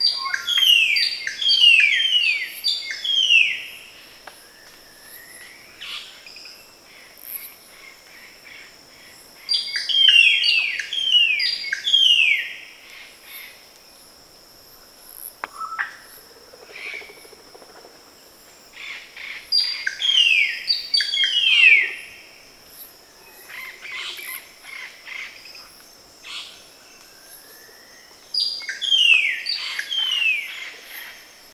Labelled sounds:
Long-tailed Myna (Mino kreffti)
- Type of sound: song
- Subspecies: sanfordi
- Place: Isabel Island - 500m sw of Tiratonga village, Solomon Islands
- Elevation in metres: 500
- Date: 2015-09-22 07:03